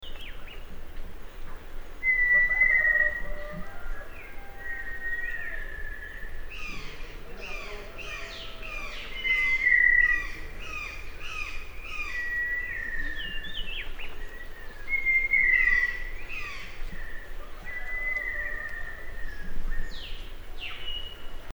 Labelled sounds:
Little Tinamou (Crypturellus soui)
- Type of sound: song
- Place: Hotel & Restaurante El Rancho, Santa Cruz de Yojoa, Departamento de Cortés, Honduras
- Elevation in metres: 600
- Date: 2019-07-05 10:40